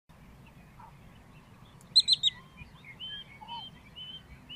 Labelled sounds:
Wood Sandpiper (Tringa glareola)
- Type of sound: call
- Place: Oder-Spree (near Storkow (Mark)), Brandenburg, Germany
- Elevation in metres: 40
- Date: 2019-04-25 06:05